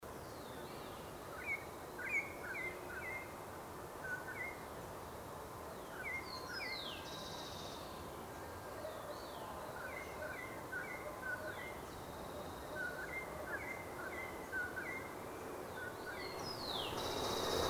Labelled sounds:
Venezuelan Troupial (Icterus icterus)
- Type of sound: song
- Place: Humedal de Cordoba, Bogota, Cundinamarca, Colombia
- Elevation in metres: 2600
- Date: 2007-08-10 10:15